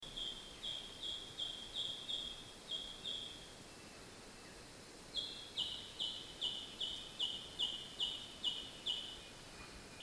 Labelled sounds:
White-throated Treecreeper (Cormobates leucophaea)
- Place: Mt Lewis, Atherton Tableland, Qld, Australia
- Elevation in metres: 1000
- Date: 2021-04-08 11:00
- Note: A bird calling from dense rainforest. It sounds like a White-throated Treecreeper to me